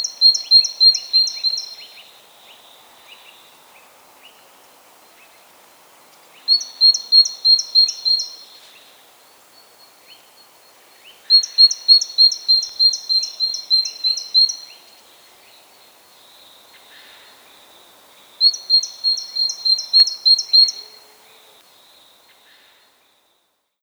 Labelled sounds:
Great Tit (Parus major)
- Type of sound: song